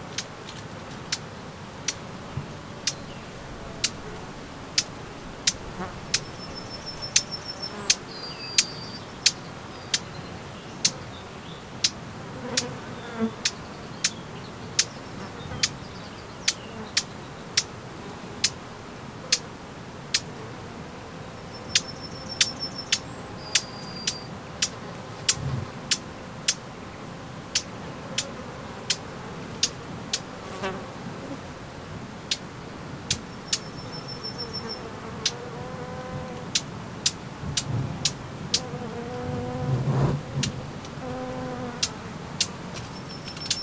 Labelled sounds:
Lesser Whitethroat (Curruca curruca)
- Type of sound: call